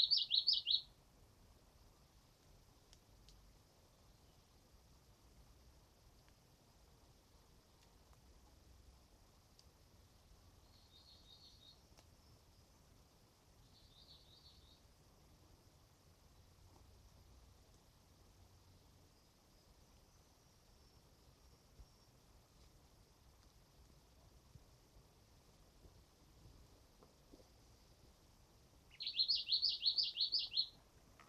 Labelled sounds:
Rufous-throated Wren-Babbler (Spelaeornis caudatus)
- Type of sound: call